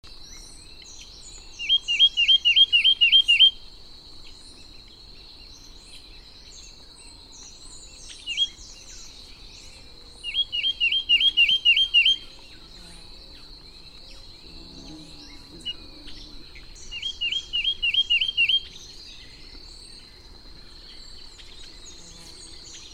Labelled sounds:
Lemon-chested Greenlet (Hylophilus thoracicus)
- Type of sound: song
- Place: 6km north of Perequê, RJ, Brazil
- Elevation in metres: 20
- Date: 2001-10-25 06:44
- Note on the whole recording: Scrub beside road in humid forest - song after playback by one of two birds (probably a pair)